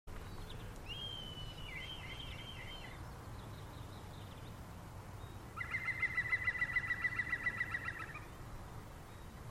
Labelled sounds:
Red Kite (Milvus milvus)
- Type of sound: call
- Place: Ernetschwil, See-Gaster, Sankt Gallen, Switzerland
- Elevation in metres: 650
- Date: 2018-04-21 10:00